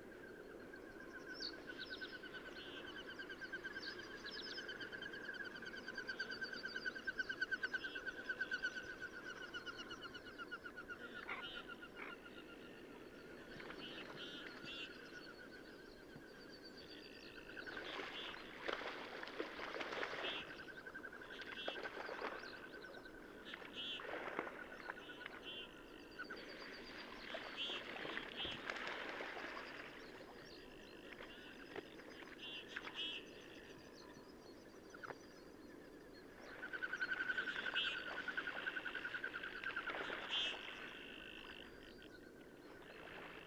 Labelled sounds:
Common Goldeneye (Bucephala clangula)